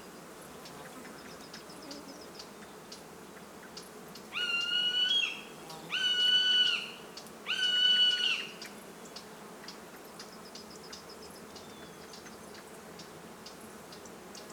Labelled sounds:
Common Buzzard (Buteo buteo)
- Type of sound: begging call